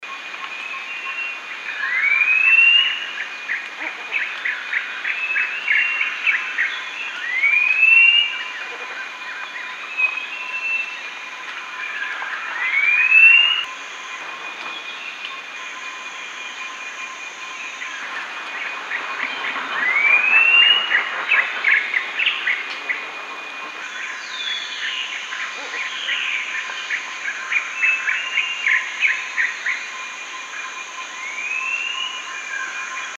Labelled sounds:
White-tailed Ant Thrush (Neocossyphus poensis)
- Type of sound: song
- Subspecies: praepectoralis
- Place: Zimmerman Plot, Kakamega Forest, Kenya
- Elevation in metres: 1600
- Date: 2018-11-23 08:53